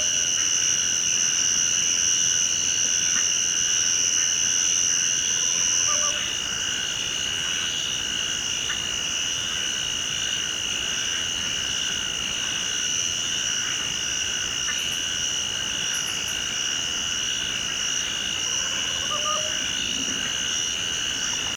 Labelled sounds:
Tropical Screech Owl (Megascops choliba)
- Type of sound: song